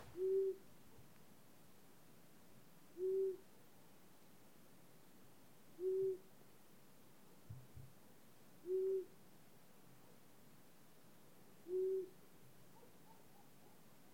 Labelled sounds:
Long-eared Owl (Asio otus)
- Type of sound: song
- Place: Gmina Maszewo (near Rożnowo Nowogardzkie), Powiat goleniowski, Zachodniopomorskie, Poland
- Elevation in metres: 50
- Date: 2021-03-27 22:05